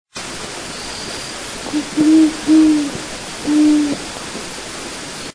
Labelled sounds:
Great Horned Owl (Bubo virginianus)
- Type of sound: song
- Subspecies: nacurutu
- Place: Estancia Santa Olga, Formosa, Argentina
- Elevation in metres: 100
- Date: 2006-06-11